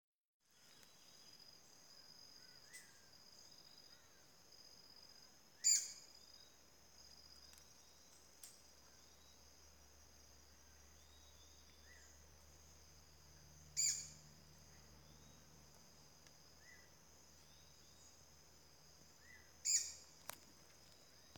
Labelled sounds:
Purple-throated Euphonia (Euphonia chlorotica)
- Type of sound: song
- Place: PP Urugua-i, Misiones, Argentina
- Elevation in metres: 320
- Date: 2019-05-05 09:00
- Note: the recording was made with a cell phone in the Uruguai Park, Misiones. It is the original recording